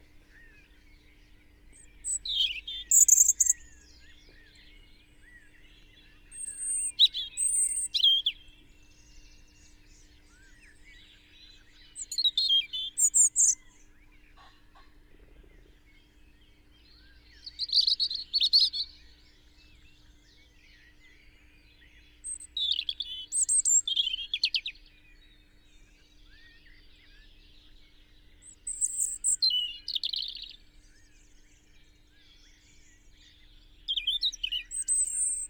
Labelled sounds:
European Robin (Erithacus rubecula)
- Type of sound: song
- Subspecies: melophilus
- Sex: male
- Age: adult
- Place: Ryedale District (near Helperthorpe), North Yorkshire, England, United Kingdom
- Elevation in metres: 80
- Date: 2020-03-31 06:03
- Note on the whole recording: Robin song ... dpa 4060s in parabolic to MixPre3 ... not filtered ... background noise